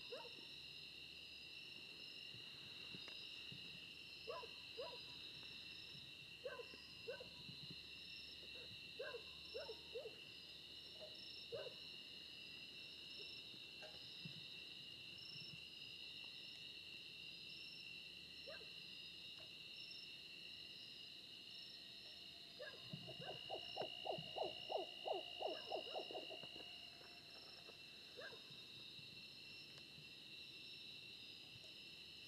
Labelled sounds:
Mottled Owl (Strix virgata)
- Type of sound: song